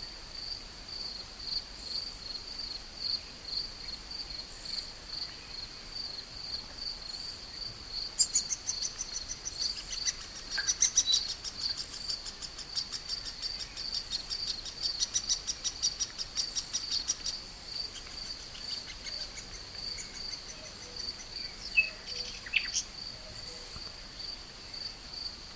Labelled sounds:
Great Spotted Woodpecker (Dendrocopos major)